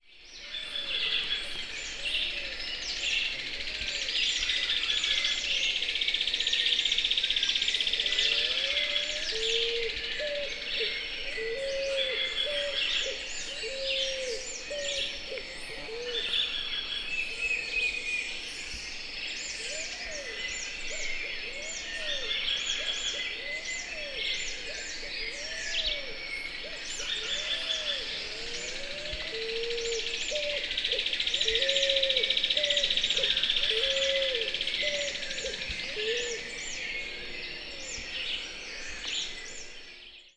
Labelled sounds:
Olivaceous Woodcreeper (Sittasomus griseicapillus)
- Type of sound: song
- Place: Parque Natural Augusto Rushi, São José dos Campos, SP, Brazil
- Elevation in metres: 750
- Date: 2020-10-05 05:30